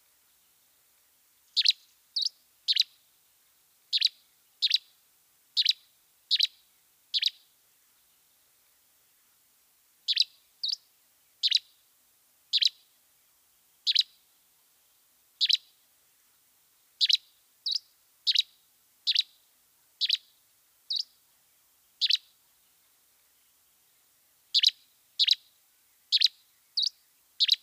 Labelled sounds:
American Grey Flycatcher (Empidonax wrightii)
- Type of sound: dawn song